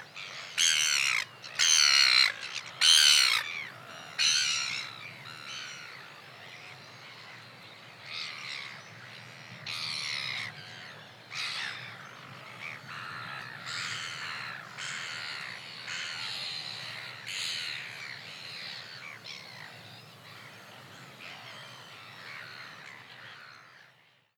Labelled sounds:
Silver Gull (Chroicocephalus novaehollandiae)
- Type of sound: call